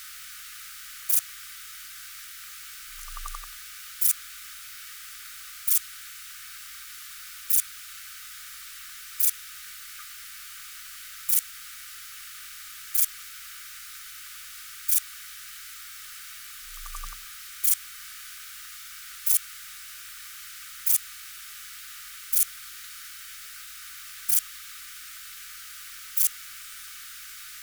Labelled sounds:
Maquis Bush-cricket (Rhacocleis silvestrii)
- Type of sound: calling song